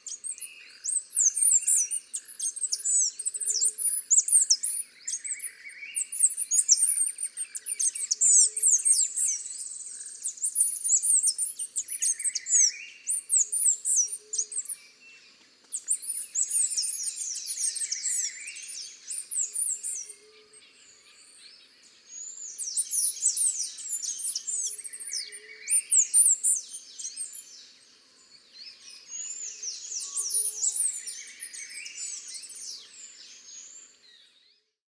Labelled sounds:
White-browed Brushfinch (Arremon torquatus)
- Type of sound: song